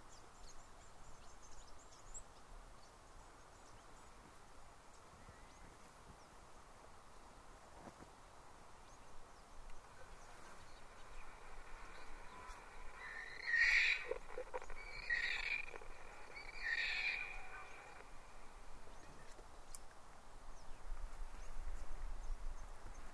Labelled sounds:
Harwood's Spurfowl (Pternistis harwoodi)
- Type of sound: call